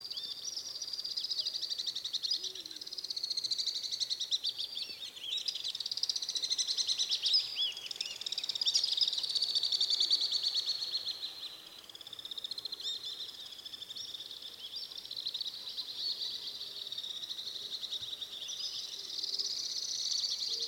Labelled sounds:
Alpine Swift (Tachymarptis melba)
- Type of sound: flight call
- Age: adult
- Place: Valle del Guadiato (near Obejo), Córdoba, Andalucía, Spain
- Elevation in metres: 400
- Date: 2022-10-05
- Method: in the hand
- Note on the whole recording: en este gran peñón que destaca en un mosaico de olivar de sierra y monte mediterráneo anida todos los años una colonia de unas 30 parejas de vencejo real cuyas evoluciones se pueden observar al anochecer